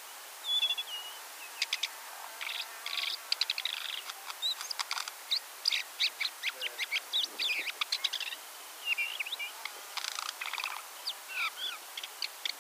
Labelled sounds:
Desert Wheatear (Oenanthe deserti)
- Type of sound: subsong